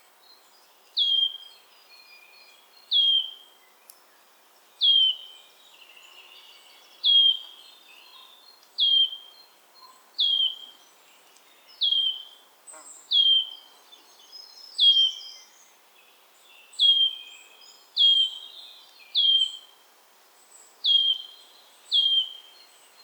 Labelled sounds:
Northern Raven (Corvus corax)
- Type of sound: song